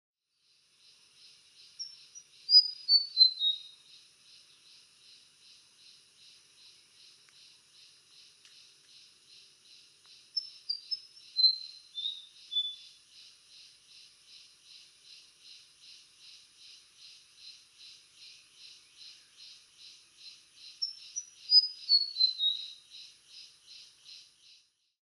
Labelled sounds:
White-throated Fantail (Rhipidura albicollis)